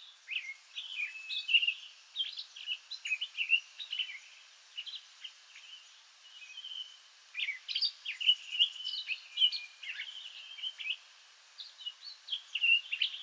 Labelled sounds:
Townsend's Solitaire (Myadestes townsendi)